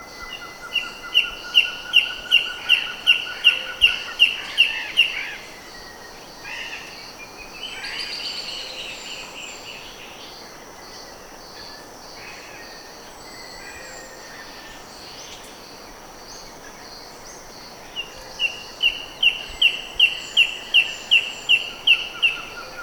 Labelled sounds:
Bamboo Antshrike (Cymbilaimus sanctaemariae)
- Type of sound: song
- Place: Pantiacolla, Peru
- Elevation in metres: 440
- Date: 2014-08-22 08:30
- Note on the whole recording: In a dense vine tangle in floodplane forest